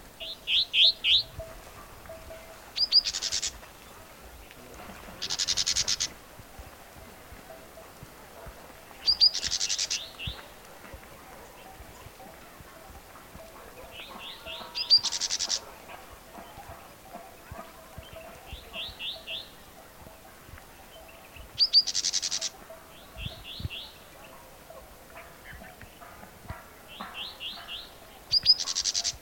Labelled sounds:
White-naped Tit (Machlolophus nuchalis)